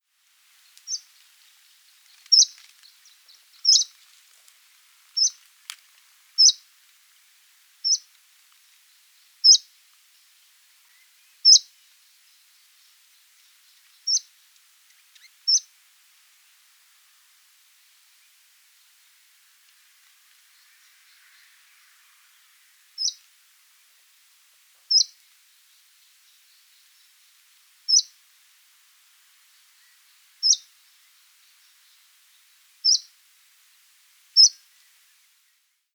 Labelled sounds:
Canary Islands Chiffchaff (Phylloscopus canariensis)
- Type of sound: call
- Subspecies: canariensis
- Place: Isla de la Gomera (near San Sebastián de La Gomera), Santa Cruz de Tenerife, Canarias, Spain
- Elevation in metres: 1300
- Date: 2015-02-22 14:00